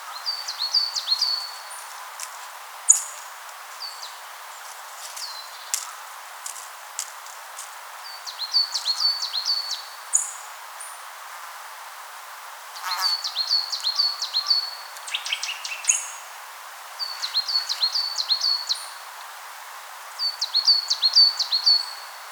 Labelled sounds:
Coal Tit (Periparus ater)
- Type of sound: song
- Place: Baikal Ringing Station, Tankhoy, Irkutsk, Russian Federation
- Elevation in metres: 440
- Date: 2018-05-30 15:12